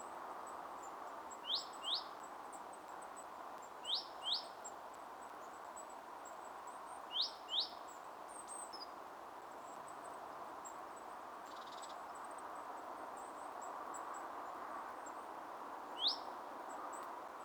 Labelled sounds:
Great Tit (Parus major)